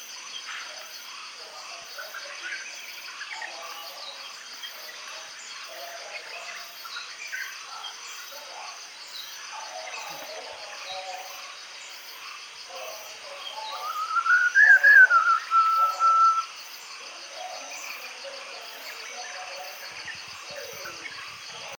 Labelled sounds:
Blue-shouldered Robin-Chat (Cossypha cyanocampter)
- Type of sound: song